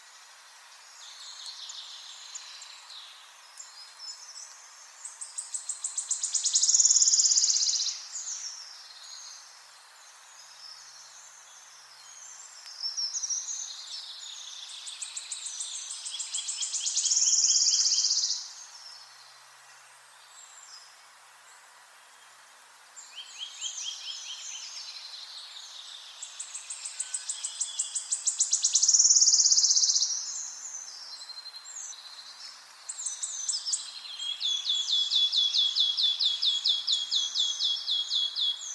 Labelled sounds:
Wood Warbler (Phylloscopus sibilatrix)